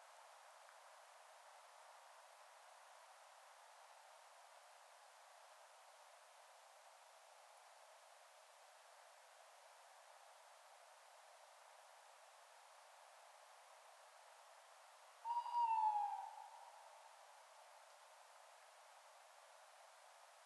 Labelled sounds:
Tawny Owl (Strix aluco)
- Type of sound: song